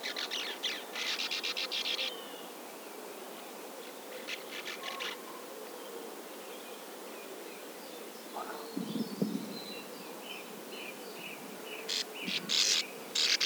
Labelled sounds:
Sand Martin (Riparia riparia)
- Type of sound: call